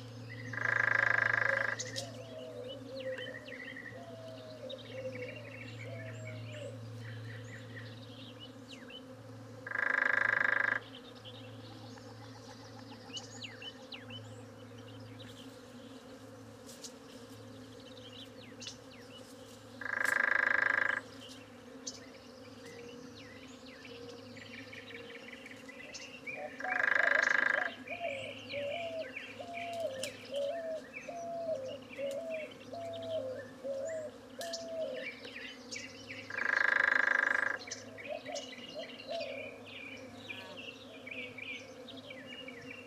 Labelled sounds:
Ladder-backed Woodpecker (Dryobates scalaris)
- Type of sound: drumming